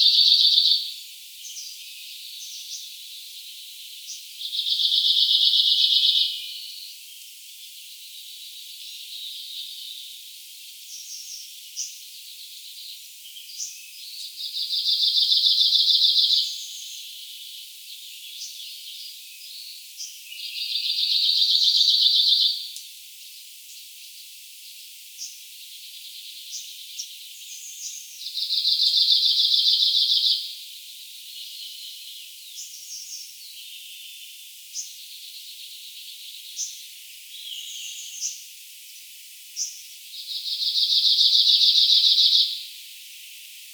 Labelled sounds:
Arctic Warbler (Phylloscopus borealis)
- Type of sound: song